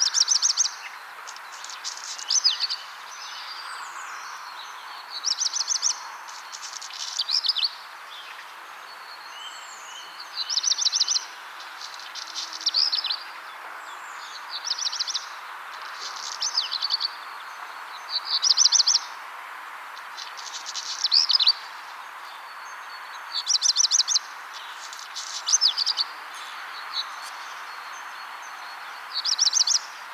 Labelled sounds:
Black Redstart (Phoenicurus ochruros)
- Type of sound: song